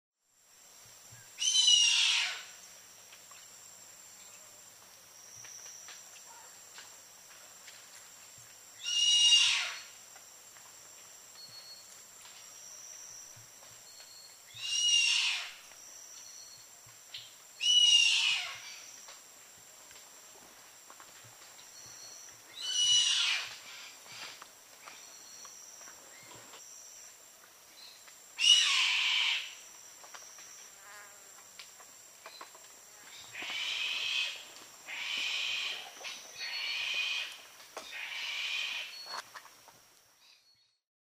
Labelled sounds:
Yellow-headed Caracara (Milvago chimachima)
- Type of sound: call
- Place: Flor de Inirida, Guainía, Colombia
- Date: 2021-11-22 07:00